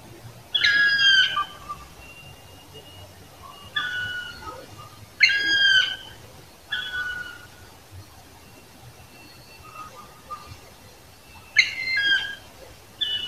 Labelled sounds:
Black Woodpecker (Dryocopus martius)